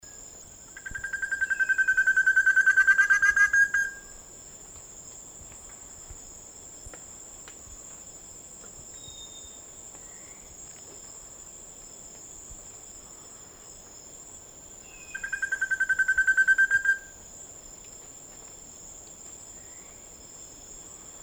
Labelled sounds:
Black-headed Antthrush (Formicarius nigricapillus)
- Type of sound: song
- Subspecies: destructus
- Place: Ecuador 9.5km NW Pedro Vicente Maldonado, Pichincha, Ecuador
- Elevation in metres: 410
- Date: 1997-07-18 08:30